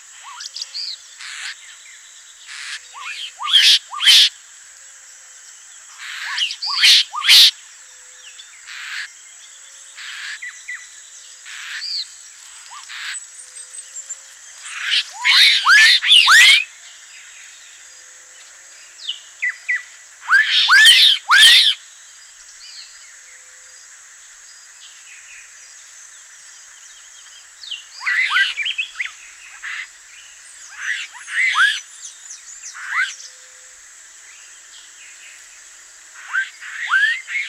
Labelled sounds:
Black-capped Donacobius (Donacobius atricapilla)